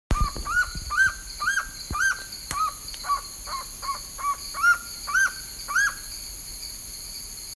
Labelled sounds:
Brown Mesite (Mesitornis unicolor)
- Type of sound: song
- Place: Vohiparara Section, Ranomafana National Park, Madagascar
- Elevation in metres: 1100
- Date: 2021-01-14 09:40